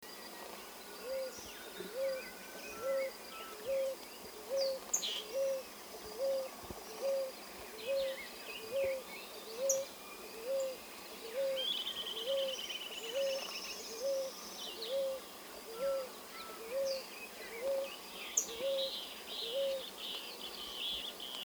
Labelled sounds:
Ruddy Ground Dove (Columbina talpacoti)
- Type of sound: song
- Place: Porto Seguro, Bahia, Brazil
- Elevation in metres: 80
- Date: 2016-09-08 07:00
- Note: FCF01795 - Fonoteca Casa da Floresta